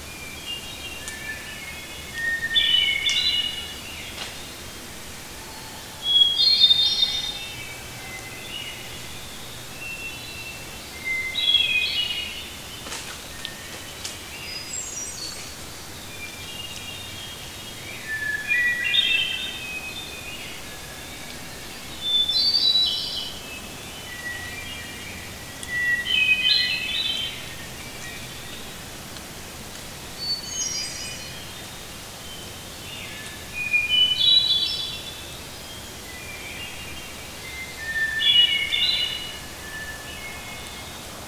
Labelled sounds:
Hermit Thrush (Catharus guttatus)